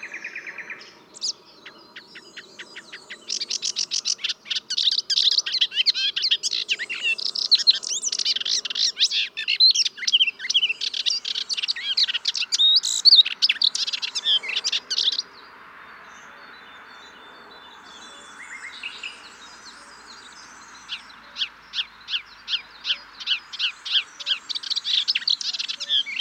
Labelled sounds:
Melodious Warbler (Hippolais polyglotta)
- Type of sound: song